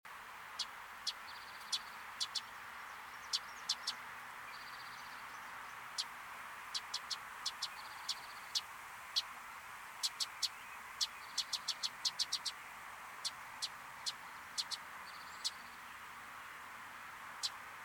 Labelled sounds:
Common Yellowthroat (Geothlypis trichas)
- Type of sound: begging call
- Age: juvenile
- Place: Swan Lake, Victoria, Vancouver Island, BC, Canada
- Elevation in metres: 60
- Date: 2014-06-12 18:00